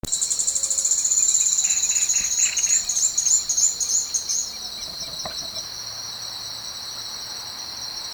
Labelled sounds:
Olive Spinetail (Cranioleuca obsoleta)
- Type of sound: song
- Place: Campo Mourão, Paraná, Brazil
- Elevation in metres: 650
- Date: 2015-06-02 18:00